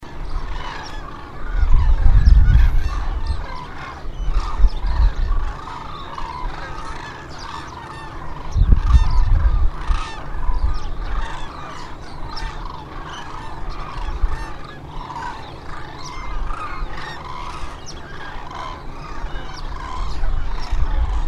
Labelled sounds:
Hooded Crane (Grus monacha)
- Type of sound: call
- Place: Izumi-shi, Kagoshima-ken, Japan
- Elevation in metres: 0
- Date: 2015-03-18 12:33